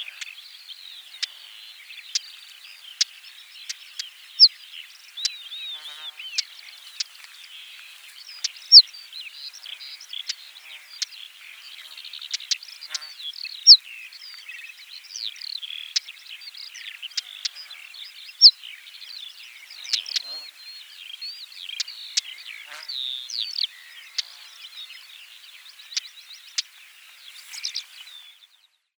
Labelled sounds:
Siberian Stonechat (Saxicola maurus)
- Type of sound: call